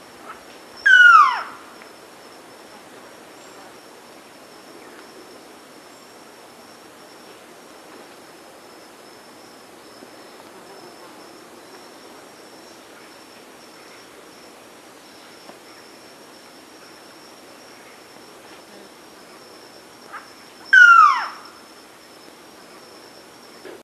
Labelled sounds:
Black-headed Berryeater (Carpornis melanocephala)